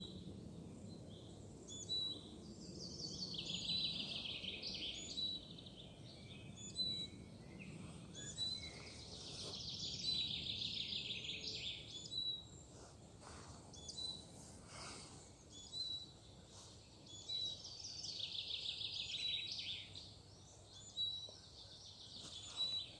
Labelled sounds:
Eurasian Siskin (Spinus spinus)
- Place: Lindholmen, Sweden
- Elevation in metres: 30
- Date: 2021-06-18 07:30
- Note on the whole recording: Ti-ly type of "song" or contact sound.Sang in an older,mostly coniferic forest near the shore of a lake